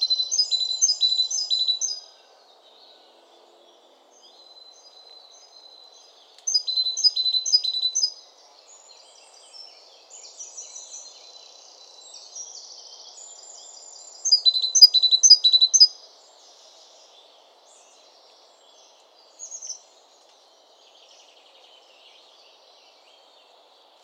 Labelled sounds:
Great Tit (Parus major)